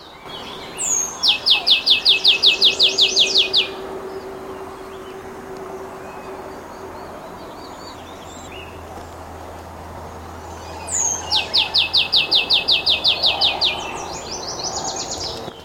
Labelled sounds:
Green-backed Sparrow (Arremonops chloronotus)
- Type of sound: call, song
- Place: Sendero La Naturaleza - Parque Nacional Azul Meambar, Honduras
- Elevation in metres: 800
- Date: 2019-06-08 14:00